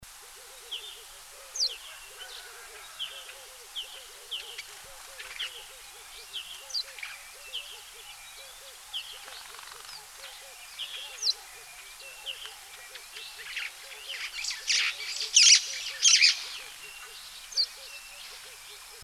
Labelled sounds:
Grey-capped Social Weaver (Pseudonigrita arnaudi)
- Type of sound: call
- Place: Namanga Bus Station (near Namanga), Namanga, Kajiado County, Kenya
- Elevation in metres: 1300
- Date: 1999-09-03 11:00